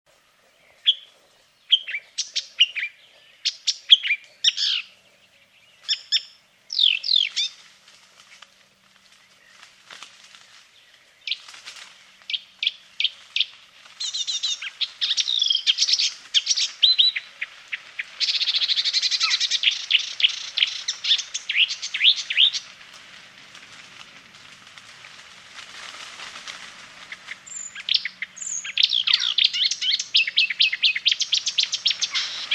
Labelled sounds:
Marsh Warbler (Acrocephalus palustris)
- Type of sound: song
- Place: Håtuna kyrka, Stockholms län, Sweden
- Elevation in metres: 10
- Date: 2015-06-22 23:00
- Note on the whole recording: African birds being mimicked: Black-eyed Bulbul 05:25.231, Boran Cisticola 04:33.070. European birds being mimicked: Common Chaffinch 06:23.858, Common Linnet 08:19.819, European Goldfinch 07:51.226, European Green Woodpecker 11:13.358, Marsh Tit 06:14.046. All identifications are tentative, so any input on misidentifications or on bird species not yet identified is most appreciated! An Audacity file with identifications as labels in three tracks, in Swedish, Latin and English can be downloaded by clicking here SNR ≤56dB